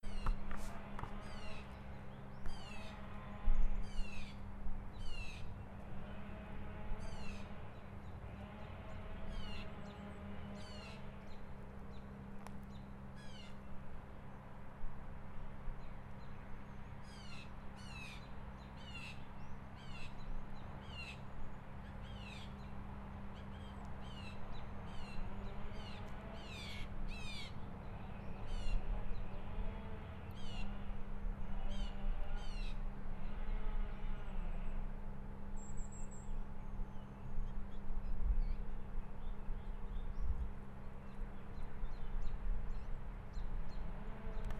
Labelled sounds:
Blue Jay (Cyanocitta cristata)
- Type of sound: call
- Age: adult
- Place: Peterborough, Peterborough County, Ontario, Canada
- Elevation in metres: 190
- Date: 2020-04-27 08:30
- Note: Sounds made when building nest